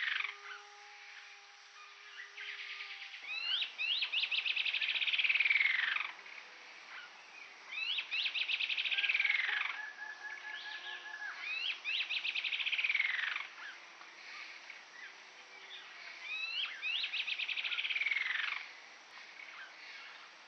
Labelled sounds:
Bluish-slate Antshrike (Thamnomanes schistogynus)